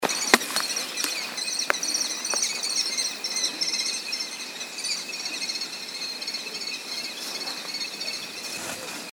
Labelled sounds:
Amur Falcon (Falco amurensis)
- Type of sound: call, flight call
- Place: Wokha, Nagaland, India
- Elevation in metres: 380
- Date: 2018-10-28 09:30
- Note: Time stamp on the meta data is Eastern US time, but the things were recorded in India. Hence there is time difference of 10.30 hours. There were tens of thousands of Amur Falcons in the sky, some closer and some on the trees nearby